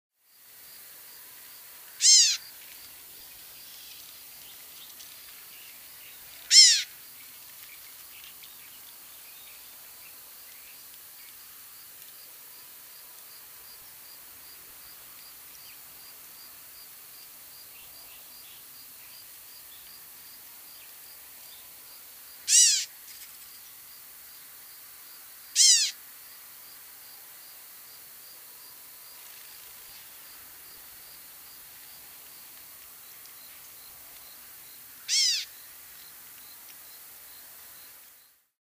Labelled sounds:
California Gnatcatcher (Polioptila californica)
- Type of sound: call
- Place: Rice Canyon, Chula Vista, San Diego County, California, United States
- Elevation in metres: 90
- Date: 2018-10-24 16:17